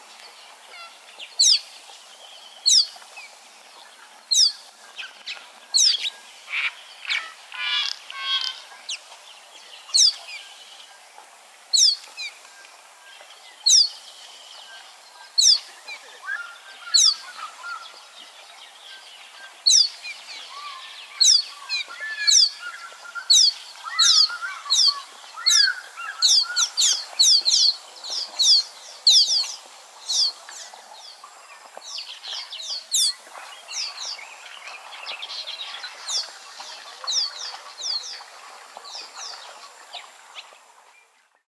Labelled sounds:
Lesser Striped Swallow (Cecropis abyssinica)